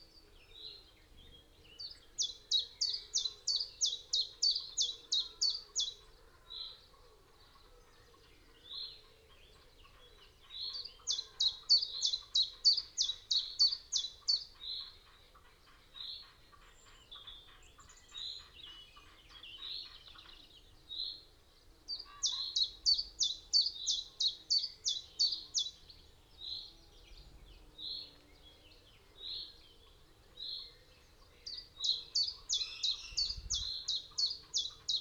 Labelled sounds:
Common Chiffchaff (Phylloscopus collybita)
- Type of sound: song